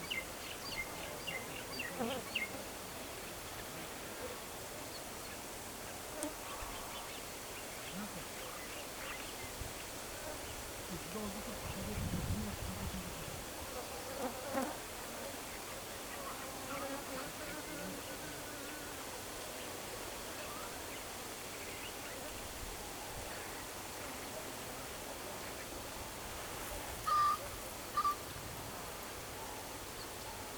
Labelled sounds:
Common Pheasant (Phasianus colchicus)
- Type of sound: song